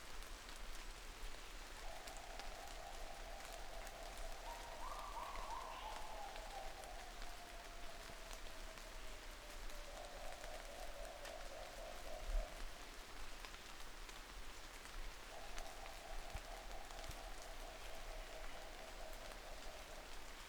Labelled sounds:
Black-throated Huet-huet (Pteroptochos tarnii)